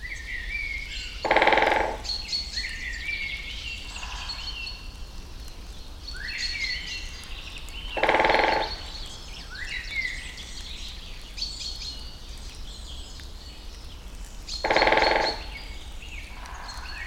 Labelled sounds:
Great Spotted Woodpecker (Dendrocopos major)